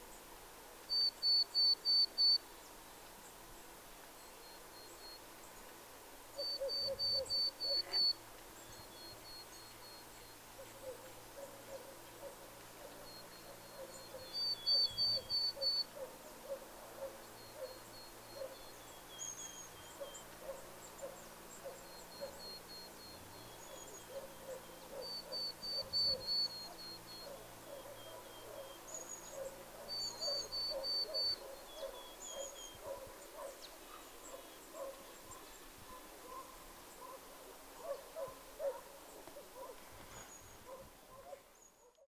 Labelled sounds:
Willow Tit (Poecile montanus)